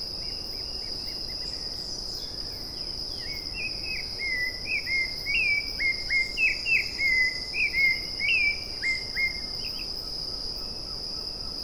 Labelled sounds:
Rufous-bellied Thrush (Turdus rufiventris)
- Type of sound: song